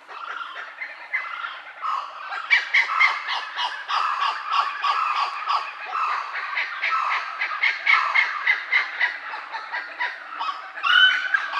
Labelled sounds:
Blue-winged Kookaburra (Dacelo leachii)
- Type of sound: song